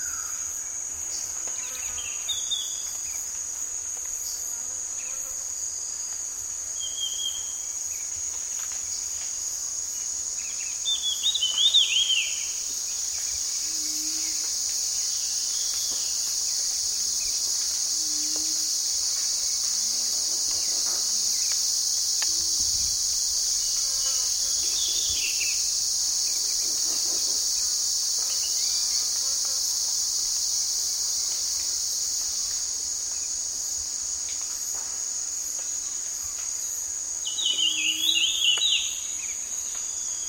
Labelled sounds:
Cream-throated White-eye (Zosterops atriceps)
- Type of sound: call, song
- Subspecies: fuscifrons
- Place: Weda, Central Halmahera, North Maluku, Indonesia
- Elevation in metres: 200
- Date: 2013-09-16 08:00